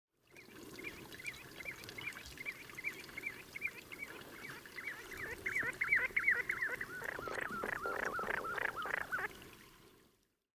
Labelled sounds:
Common Ringed Plover (Charadrius hiaticula)
- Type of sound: song
- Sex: male
- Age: adult
- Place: Folldal kommune, Innlandet, Norway
- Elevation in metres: 1000
- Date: 2021-06-01 16:01